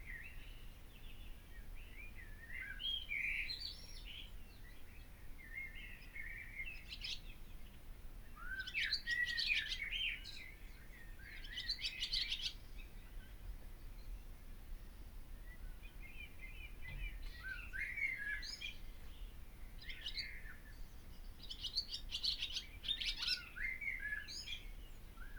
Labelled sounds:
Barn Swallow (Hirundo rustica)
- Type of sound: song